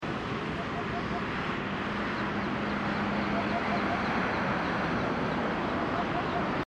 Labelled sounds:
Eurasian Hoopoe (Upupa epops)
- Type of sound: song
- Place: Dubai, Dubai, United Arab Emirates
- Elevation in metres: 0
- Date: 2021-11-30 09:30